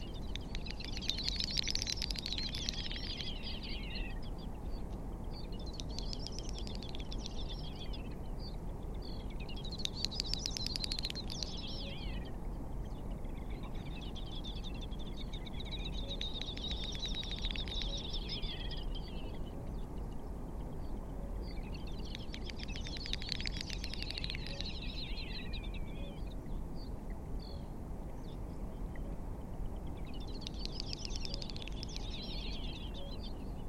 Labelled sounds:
Great Snipe (Gallinago media)